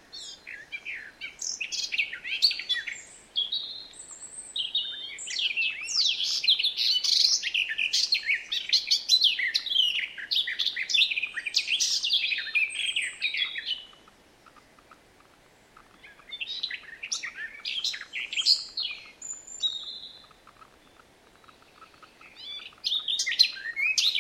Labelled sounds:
Garden Warbler (Sylvia borin)
- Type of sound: song